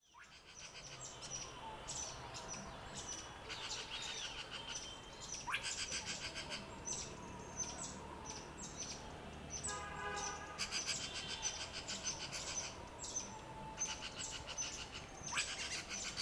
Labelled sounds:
Rusty-cheeked Scimitar Babbler (Erythrogenys erythrogenys)
- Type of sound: call
- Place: Sukha, Nainital, Uttarakhand, India
- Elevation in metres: 1500
- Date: 2016-12-31 17:30